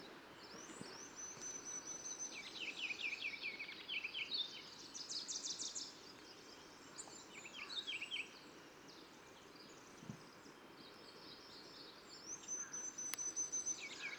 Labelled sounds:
Ruby-crowned Kinglet (Corthylio calendula)
- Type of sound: song
- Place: John Prince Research Forest, Canada
- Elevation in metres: 750
- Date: 2022-05-13 07:00